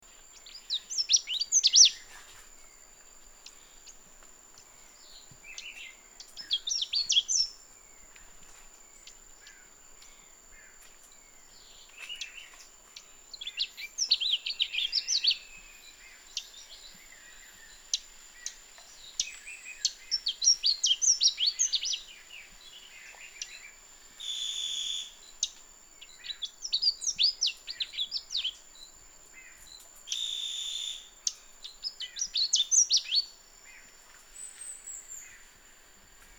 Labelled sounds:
Canada Warbler (Cardellina canadensis)
- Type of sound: call, song
- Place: Wildsumaco, 5km NW Guagua Sumaco, Napo, Ecuador
- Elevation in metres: 1300
- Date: 2011-01-25 12:00
- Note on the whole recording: song from an adult male plumaged bird